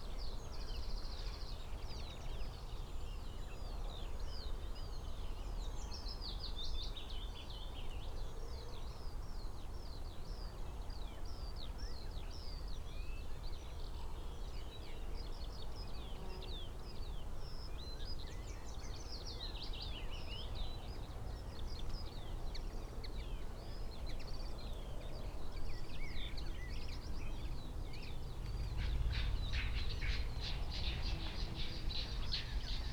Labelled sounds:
Eurasian Blackcap (Sylvia atricapilla)
- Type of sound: song